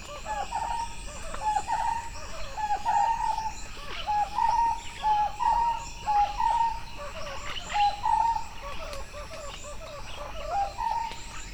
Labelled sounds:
Starred Wood Quail (Odontophorus stellatus)
- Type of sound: song